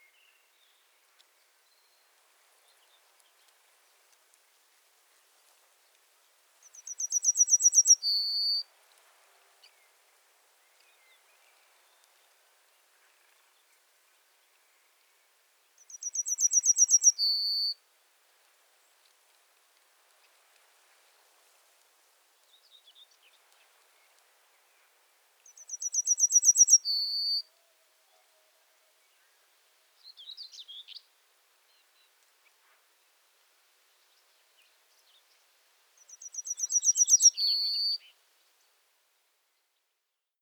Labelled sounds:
Yellowhammer (Emberiza citrinella)
- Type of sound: song